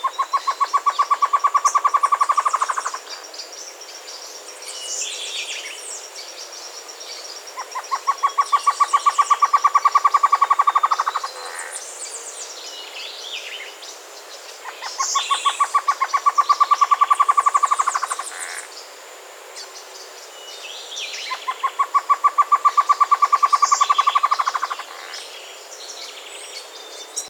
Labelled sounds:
Great Antshrike (Taraba major)
- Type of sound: song